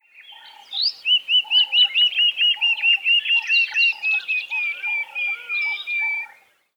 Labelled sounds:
Kalahari Scrub Robin (Cercotrichas paena)
- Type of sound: call
- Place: Dupperspos, South Africa
- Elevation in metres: 1500
- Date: 2019-09-14 06:00
- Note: Calling while still dark. Area with thorn trees